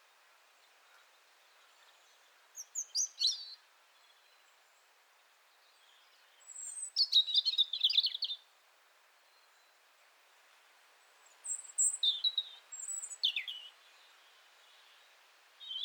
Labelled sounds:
European Robin (Erithacus rubecula)
- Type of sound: song